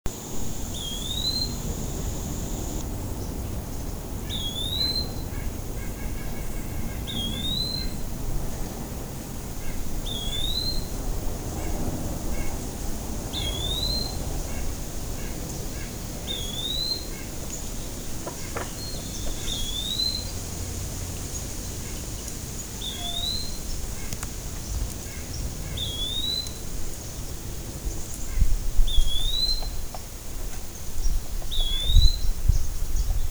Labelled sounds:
Eastern Wood Pewee (Contopus virens)
- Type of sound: call
- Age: adult
- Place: Holm Park (near Fargo), Cass County, North Dakota, United States
- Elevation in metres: 260
- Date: 2021-07-24 11:00
- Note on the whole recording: Series of persistent "pur-EEE" calls from a single individual